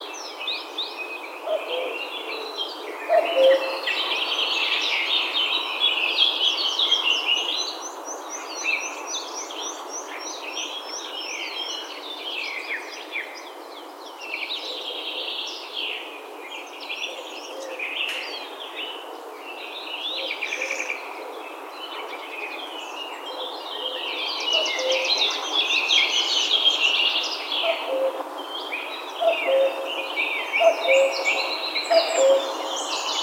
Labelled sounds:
Common Cuckoo (Cuculus canorus)
- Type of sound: song
- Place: Siebentischwald, Augsburg, Bavarian Swabia, Bavaria, Germany
- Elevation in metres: 500
- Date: 2014-06-02 05:30